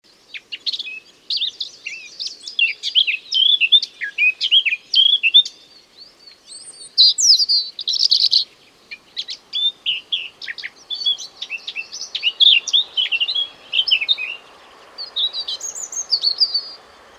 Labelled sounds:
Eurasian Blackcap (Sylvia atricapilla)
- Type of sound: song
- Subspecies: atricapilla
- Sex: male
- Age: adult
- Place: Sgeith Chùrr, Highland, Scotland, United Kingdom
- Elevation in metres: 200
- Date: 2020-05-03 11:14
- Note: Male singing in Birch tree